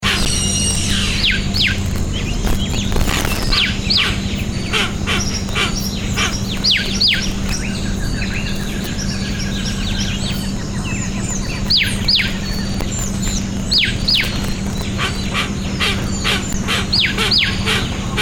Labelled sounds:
Hoatzin (Opisthocomus hoazin)
- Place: Arauca, Laguna Rodriguera, Colombia
- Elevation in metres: 100
- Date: 2012-06-07 06:33